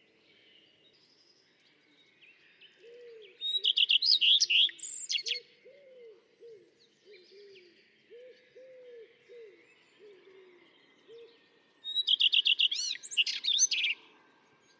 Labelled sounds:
Common Redstart (Phoenicurus phoenicurus)
- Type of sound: song